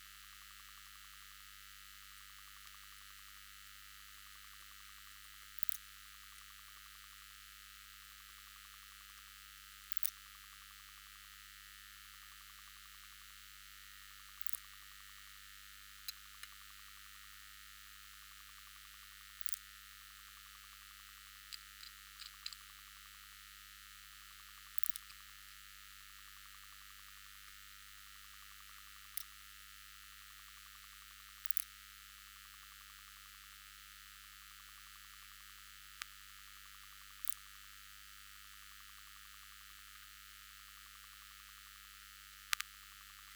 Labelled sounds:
Dodecanese Bright Bush-cricket (Poecilimon deplanatus)